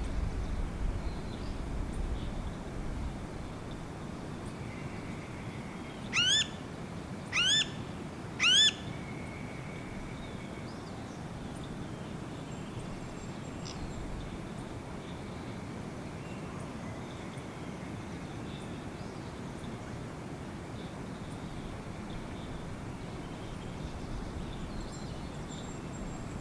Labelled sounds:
Crimson-mantled Woodpecker (Colaptes rivolii)